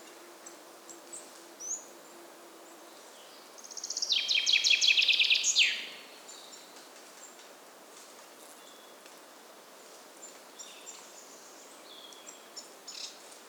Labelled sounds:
Common Chaffinch (Fringilla coelebs)
- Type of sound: song